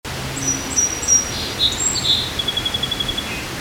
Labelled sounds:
Song Sparrow (Melospiza melodia)
- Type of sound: song
- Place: Appalachian Cove, Travelers Rest, Greenville County, South Carolina, United States
- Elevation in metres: 550
- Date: 2018-05-20 01:00
- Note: Is this an alternate call of a song sparrow?